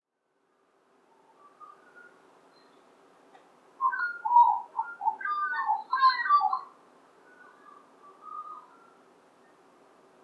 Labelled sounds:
Australian Magpie (Gymnorhina tibicen)
- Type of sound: dawn song, song
- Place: Littlehampton, District Council of Mount Barker, South Australia, Australia
- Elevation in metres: 360
- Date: 2020-07-09 06:15
- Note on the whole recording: Early morning chorus in residential back yard, roughly 30 minutes before first light. Amplification Peak -6.0dB, High Pass Filter 300Hz 12dB, Noise Reduction 12dB x2 times